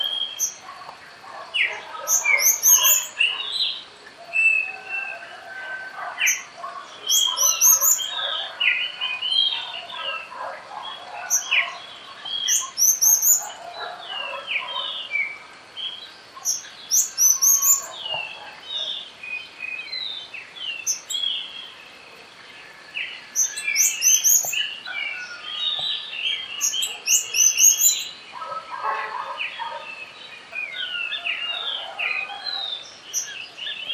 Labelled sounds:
Crowned Slaty Flycatcher (Griseotyrannus aurantioatrocristatus)
- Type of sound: song
- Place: Reserva do Setor Sítio de Recreio Caraíbas-Goiânia, Goiás, Brazil
- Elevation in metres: 750
- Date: 2020-10-04 5:45